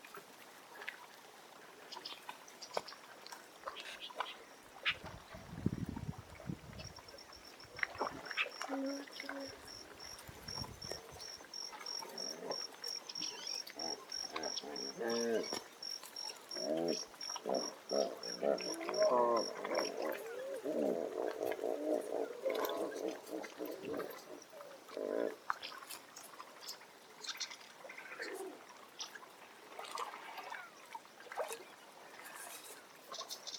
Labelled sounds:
Black Crake (Zapornia flavirostra)
- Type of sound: call